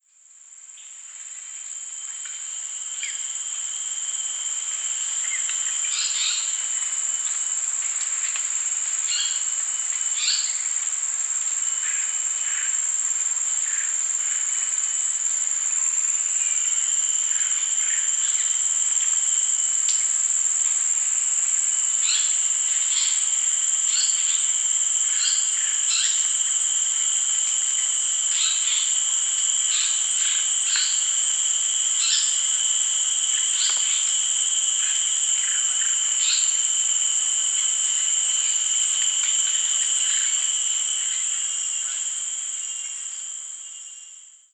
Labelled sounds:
Amur Paradise Flycatcher (Terpsiphone incei)
- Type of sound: call
- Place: Central Catchment Nature Reserve, Singapore
- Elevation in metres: 60
- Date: 2020-10-17 11:00